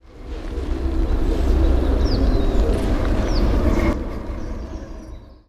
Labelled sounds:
Western Yellow Wagtail (Motacilla flava)
- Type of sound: flight call
- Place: Isle of Wight (near Wroxall), Isle of Wight, England, United Kingdom
- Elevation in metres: 240
- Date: 2023-08-16 06:15